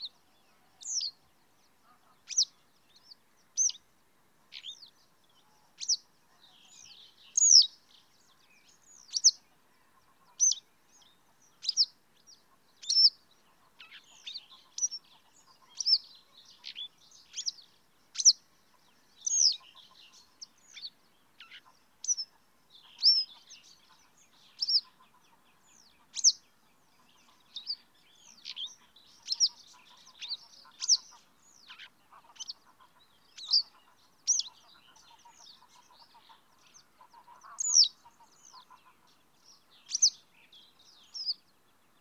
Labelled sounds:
Western Yellow Wagtail (Motacilla flava)
- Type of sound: song